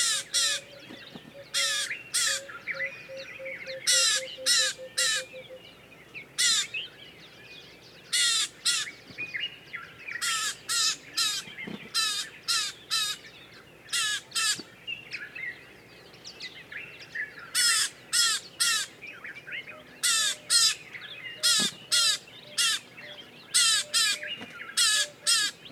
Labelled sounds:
Rattling Cisticola (Cisticola chiniana)
- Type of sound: call